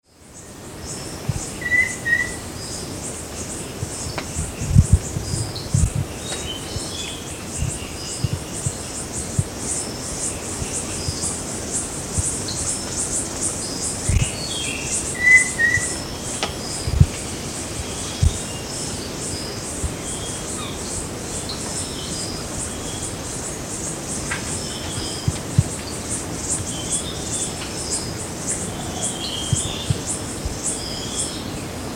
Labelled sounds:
Yellow-breasted Antpitta (Grallaria flavotincta)
- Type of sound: song
- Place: Carchi: Chilma, Ecuador
- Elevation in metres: 2210
- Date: 2002-03-09 17:55